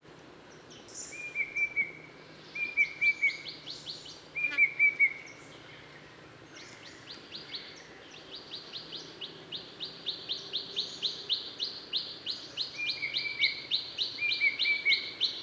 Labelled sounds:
Banded Bay Cuckoo (Cacomantis sonneratii)
- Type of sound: song
- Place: Cat Tien National Park, Cochinchina, Vietnam
- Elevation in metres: 70
- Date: 2013-01-01 09:58